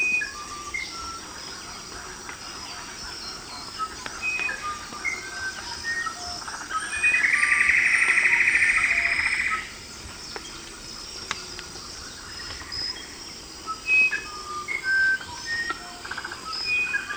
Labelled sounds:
Musician Wren (Cyphorhinus arada)
- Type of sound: song